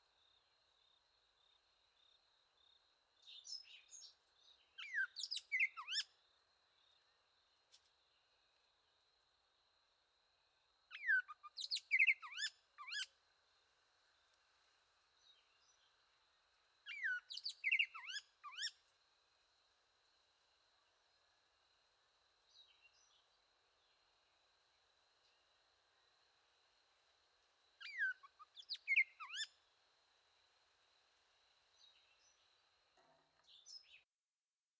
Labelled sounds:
Blue Mockingbird (Melanotis caerulescens)
- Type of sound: song